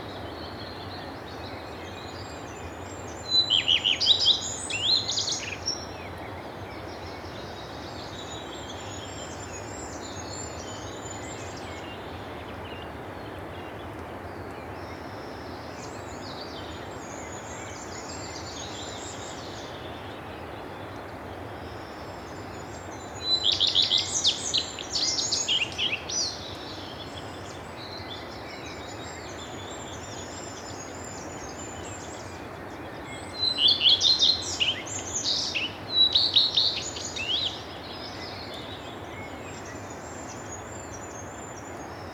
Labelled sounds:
Common Redstart (Phoenicurus phoenicurus)
- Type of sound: song